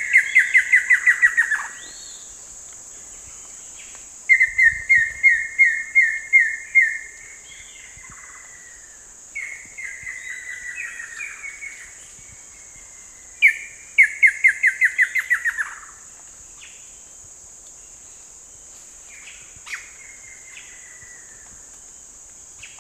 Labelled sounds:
Goeldi's Antbird (Percnostola goeldii)